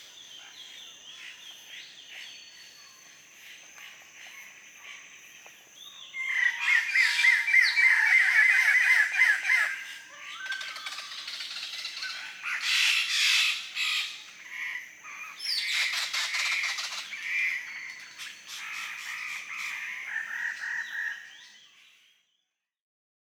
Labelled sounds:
Standardwing (Semioptera wallacii)
- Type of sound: song